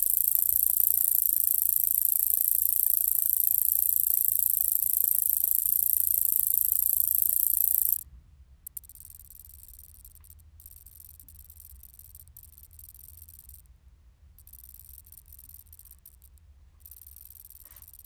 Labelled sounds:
Heath Bushcricket (Gampsocleis glabra)
- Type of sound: calling song